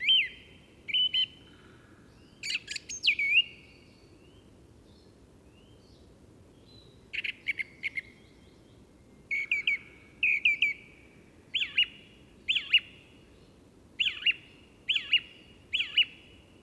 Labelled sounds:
Song Thrush (Turdus philomelos)
- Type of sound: song